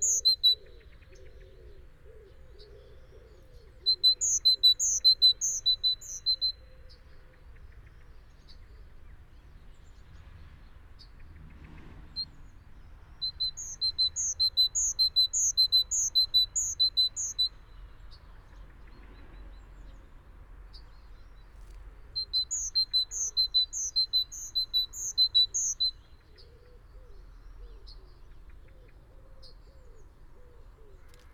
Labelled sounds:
Great Tit (Parus major)
- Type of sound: call